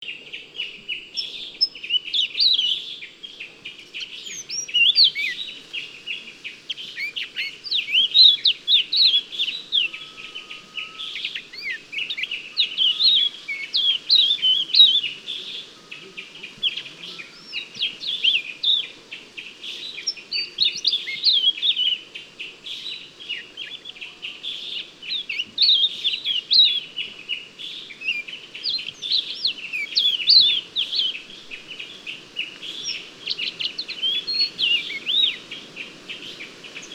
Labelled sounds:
Malagasy White-eye (Zosterops maderaspatanus)
- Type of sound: song
- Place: Moramanga, Toamasina, Madagascar
- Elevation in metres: 950
- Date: 2010-11-17 18:30